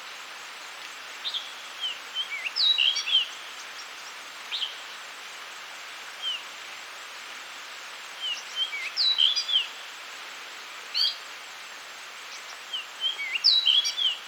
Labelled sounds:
Pied Bush Chat (Saxicola caprata)